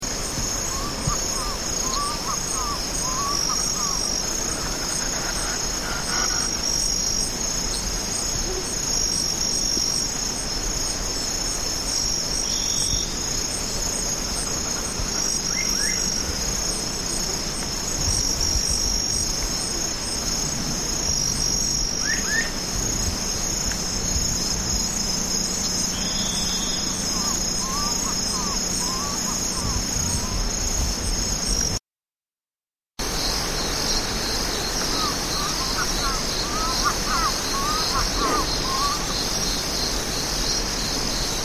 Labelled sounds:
Giant Snipe (Gallinago undulata)
- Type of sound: Song during display flight
- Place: Flor d'Oro, Noel Kempff Mercado NP, Santa Cruz, Bolivia
- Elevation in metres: 200
- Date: 1993-04-06 21:00
- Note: This recording was the first observation of this species in Bolivia. See: S. Mayer, First record of Giant Snipe Gallinago undulata for Bolivia, Bull. B.O.C. 1995(3). Two parts, recorded a few minutes apart. In the savanna. At night, two hours after sunset